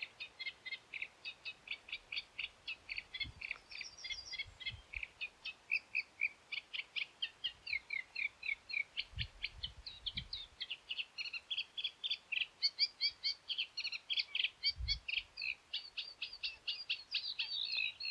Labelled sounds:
Eurasian Reed Warbler (Acrocephalus scirpaceus)
- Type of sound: song